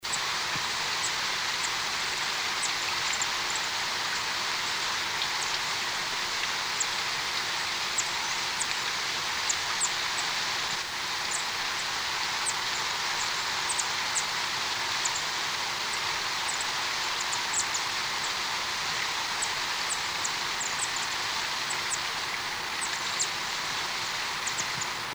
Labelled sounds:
Pardusco (Nephelornis oneilli)
- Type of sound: call
- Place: Huánuco: Bosque Unchog, Peru
- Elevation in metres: 3500
- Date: 1983-11-15